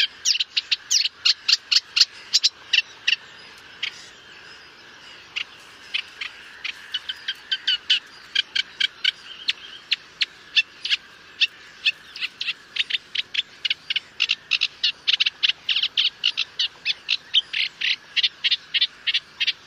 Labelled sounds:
African Reed Warbler (Acrocephalus baeticatus)
- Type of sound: song